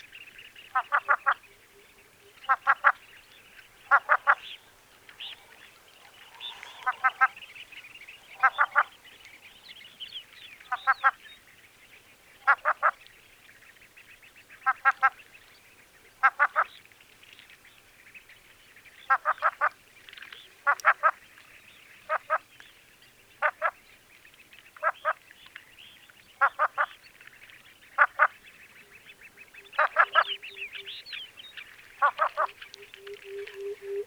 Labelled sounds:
Glaucous Gull (Larus hyperboreus)
- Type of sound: call
- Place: Gaswell Road, Barrow, North Slope Borough, Alaska, United States
- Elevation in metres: 0
- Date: 2014-06-14 21:00
- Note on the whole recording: natural vocalization; calls from a pair of birds (one much larger than the other) perched on open, wet tundra